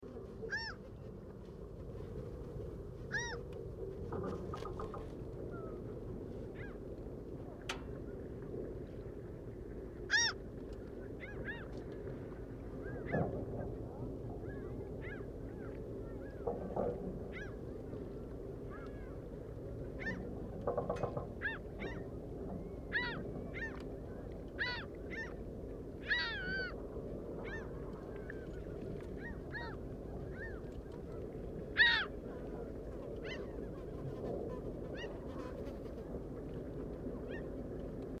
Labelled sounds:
White-eyed Gull (Ichthyaetus leucophthalmus)
- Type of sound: call
- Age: adult
- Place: Gayal, Al Bad, Tabuk Province, Saudi Arabia
- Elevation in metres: 0
- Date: 2021-05-21 08:00